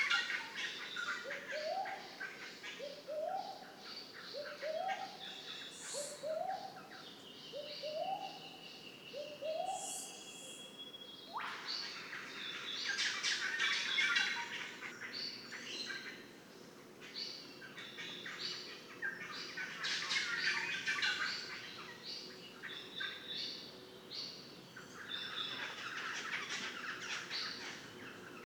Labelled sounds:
Spangled Drongo (Dicrurus bracteatus)
- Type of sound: call